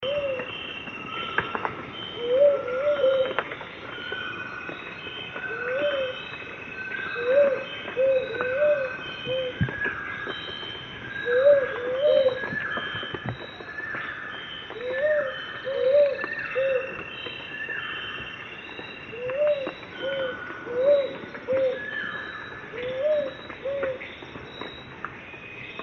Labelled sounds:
Mindanao Hawk-Owl (Ninox spilocephala)
- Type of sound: call
- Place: PICOP, Bislig, Mindanao, Philippines
- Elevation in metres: 160
- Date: 2016-05-29 04:00
- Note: two birds calling at same time